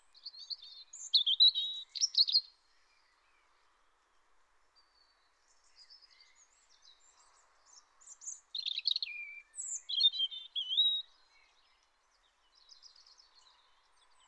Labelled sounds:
European Robin (Erithacus rubecula)
- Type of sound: song
- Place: Swing Golf, Rougé, Loire-Atlantique, Pays de la Loire, France
- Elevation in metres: 60
- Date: 2023-12-29 08:07